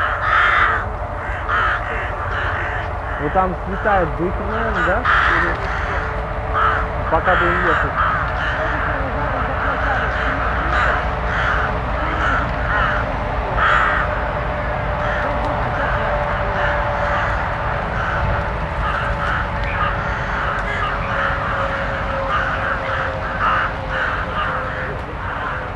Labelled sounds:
Rook (Corvus frugilegus)
- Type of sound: call